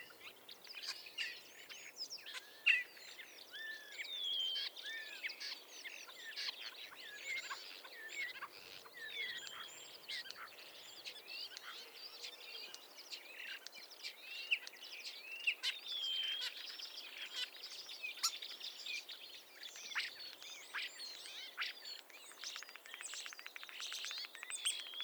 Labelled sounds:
Common Starling (Sturnus vulgaris)
- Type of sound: song